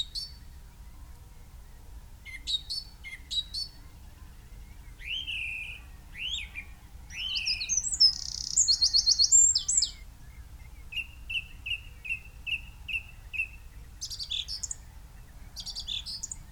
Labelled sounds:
Song Thrush (Turdus philomelos)
- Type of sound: song